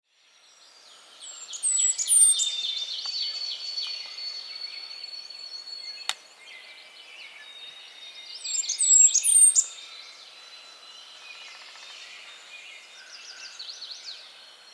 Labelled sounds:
Blackburnian Warbler (Setophaga fusca)
- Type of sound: song
- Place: Bear Head Lake State Park, St. Louis, Minnesota, United States
- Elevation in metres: 450
- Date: 2012-05-19 08:00
- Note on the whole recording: Natural song from a male 10m up in a birch tree in campground. Different bird than XC101581